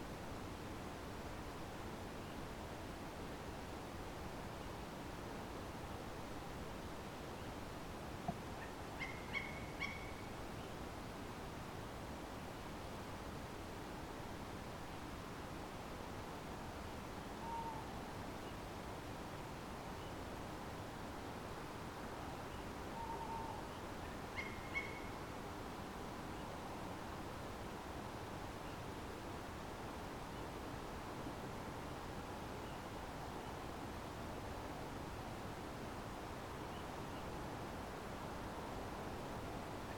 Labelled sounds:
Tawny Owl (Strix aluco)